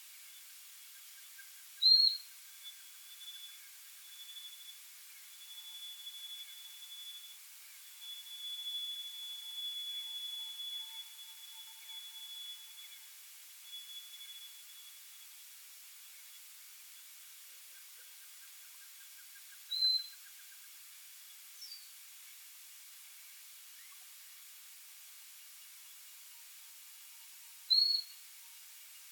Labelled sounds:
Rufous Casiornis (Casiornis rufus)
- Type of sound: call